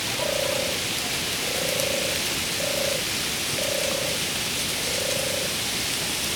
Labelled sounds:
European Turtle Dove (Streptopelia turtur)
- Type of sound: song
- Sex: male
- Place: Santa Maria, Tavira, Faro, Portugal
- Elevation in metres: 10
- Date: 2019-04-12 19:14